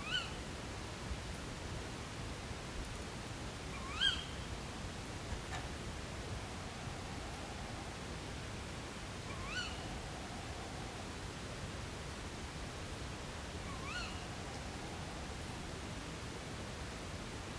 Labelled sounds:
Tawny Owl (Strix aluco)